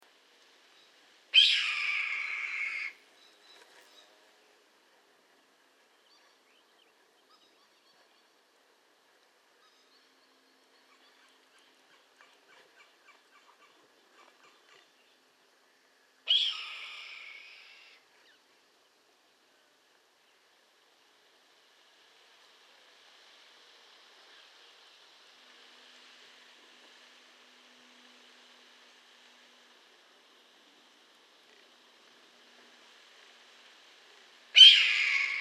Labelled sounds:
Red-tailed Hawk (Buteo jamaicensis)
- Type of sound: call
- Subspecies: calurus
- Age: adult
- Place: Bonita, Graham County, Arizona, United States
- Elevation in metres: 1300
- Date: 2020-08-03 10:42
- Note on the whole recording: calls of an adult perched about 25 m up under the crown of a cottonwood, last two calls in flight; seemed somewhat territorial, but an odd time of year to be territorial?; interval shortened at 1:36, after which two perched adults in the same cottonwood, together on a large, horizontal limb under the crown, one calling again